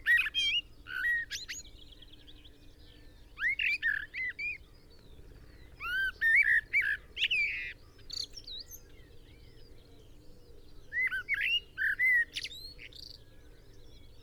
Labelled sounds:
Common Blackbird (Turdus merula)
- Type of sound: song